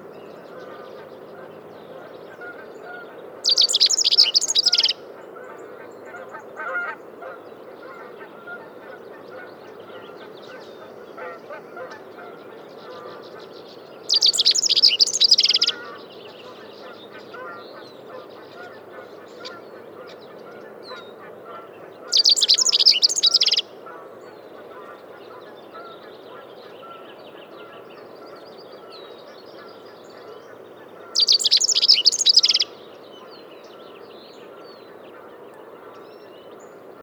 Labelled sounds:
House Wren (Troglodytes aedon)
- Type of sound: song